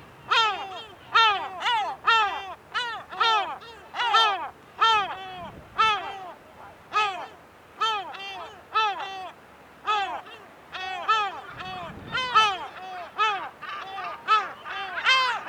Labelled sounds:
Yellow-legged Gull (Larus michahellis)